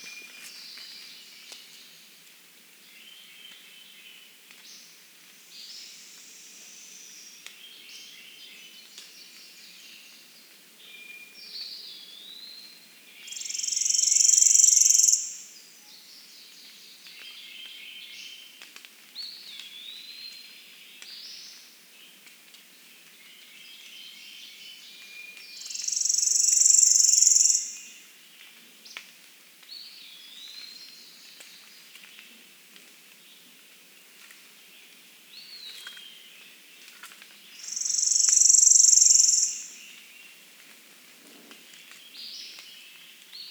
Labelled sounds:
Worm-eating Warbler (Helmitheros vermivorum)
- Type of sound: song